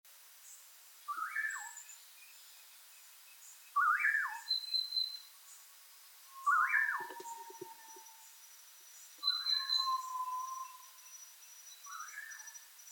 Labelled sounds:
Pauraque (Nyctidromus albicollis)
- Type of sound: song
- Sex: male
- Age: adult
- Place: Chalalán Lodge, Parque Nacional Madidi, La Paz, Bolivia
- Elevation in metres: 360
- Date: 2023-11-02 04:10
- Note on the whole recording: interval altered at 0:17, 0:42; not seen; interval shortened at 1:23 from 0453 hours; shortened at 2:07, same bird, song variation; subspecies on range in IOC is derbyanus, but not clear what boundary with albicollis is in other literature